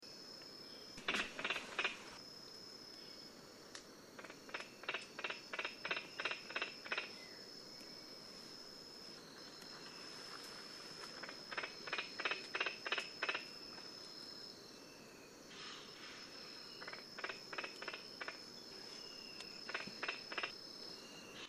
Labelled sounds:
Western Parotia (Parotia sefilata)
- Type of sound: call
- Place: Arfak Mountains, Vogelkop, Papua, Indonesia
- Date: 2009-08-02
- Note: Female on display ground